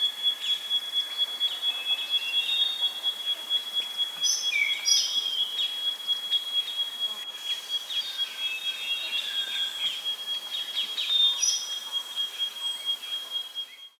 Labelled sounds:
Dusky Tit (Melaniparus funereus)
- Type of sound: call